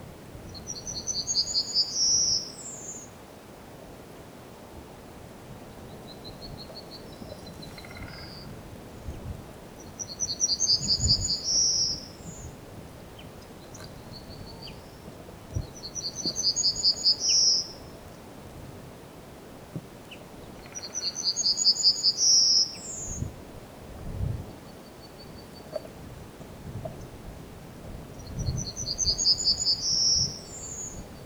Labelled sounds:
Yellowhammer (Emberiza citrinella)
- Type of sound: song
- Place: Kärevere, Türi Parish, Järva County, Estonia
- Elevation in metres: 70
- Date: 2024-03-27 09:30